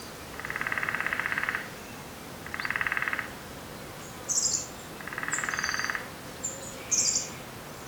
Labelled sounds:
Great Spotted Woodpecker (Dendrocopos major)
- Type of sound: drumming
- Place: Ribeira da Assêca - Ponte São Domingos, Tavira, Faro, Portugal
- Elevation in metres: 10
- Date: 2021-03-23 10:16